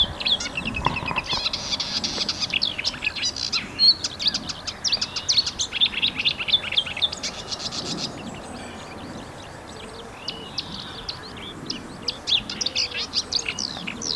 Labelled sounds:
Marsh Warbler (Acrocephalus palustris)
- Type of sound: song
- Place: Gedser, Kroghage, Denmark
- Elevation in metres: 2
- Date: 2014-06-25 06:59